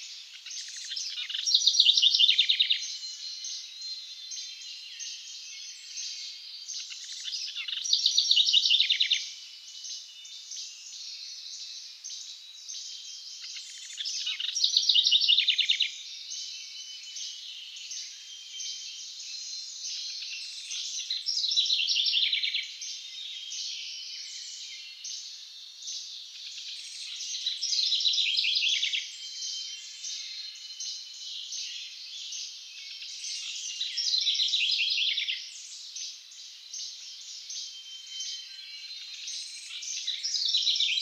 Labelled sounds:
House Wren (Troglodytes aedon)
- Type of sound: song